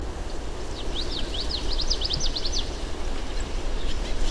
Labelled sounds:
Hooded Yellowthroat (Geothlypis nelsoni)
- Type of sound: song
- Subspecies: karlenae
- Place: Cumbres de Aquila, Ver, Mexico
- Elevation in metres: 2500
- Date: 2015-08-02 09:00